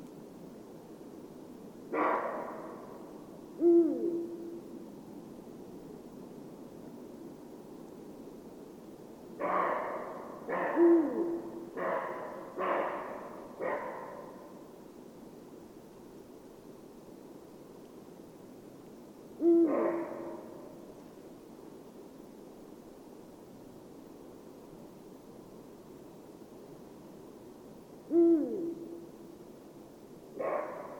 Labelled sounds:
Eurasian Eagle-Owl (Bubo bubo)
- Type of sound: song